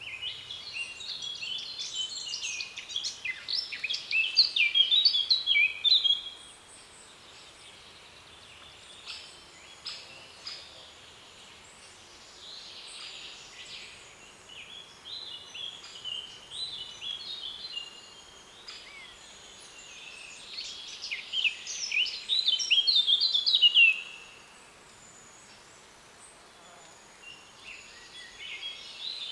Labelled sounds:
Eurasian Blackcap (Sylvia atricapilla)
- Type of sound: song